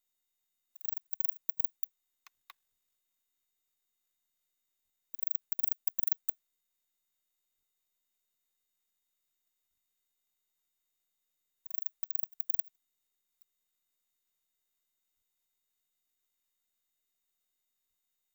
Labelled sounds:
Alpine Saw Bush-cricket (Barbitistes obtusus)
- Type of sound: calling song
- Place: Arrondissement de Nice (near Tende), Alpes-Maritimes, Provence-Alpes-Côte d'Azur, France
- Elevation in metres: 2200
- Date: 2022-08-23 10:00